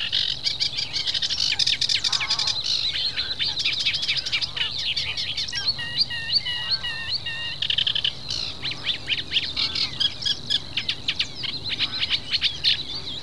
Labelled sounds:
Eurasian Reed Warbler (Acrocephalus scirpaceus)
- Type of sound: song